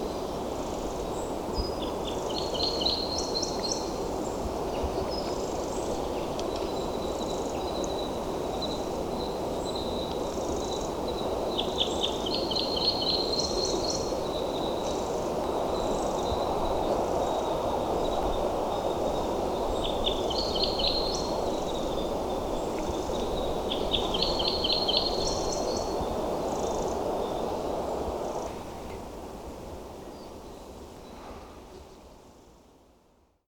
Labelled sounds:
Red Crossbill (Loxia curvirostra)
- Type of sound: song